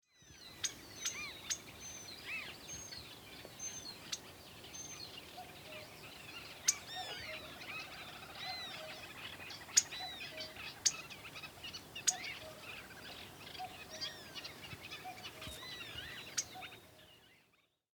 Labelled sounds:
Cetti's Warbler (Cettia cetti)
- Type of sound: call
- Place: Behshahr, Mazandaran Province, Iran
- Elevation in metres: -30
- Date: 2022-04-24 07:00
- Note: With Fereydoon Gharaei. sd702 + me 66